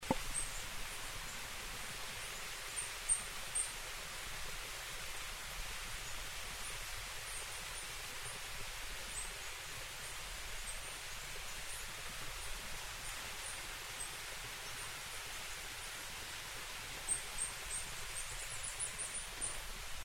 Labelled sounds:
Star-chested Treerunner (Margarornis stellatus)
- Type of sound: call
- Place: Galapagos Road, El Cairo / San Jose del Palmar, Valle del Cauca / Choco, W Andes, Colombia
- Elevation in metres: 1975
- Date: 2011-07-20 13:00
- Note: At least 6 individuals traveling in a mixed flock with Green-and-black Fruiteater [Pipreola riefferii], Orange-breasted Fruiteater [Pipreola jucunda], Sepia-brown [Sharpe's] Wren [Cinnycerthia olivascens] & Tricolored Brush-Finch [Atlapetes tricolor]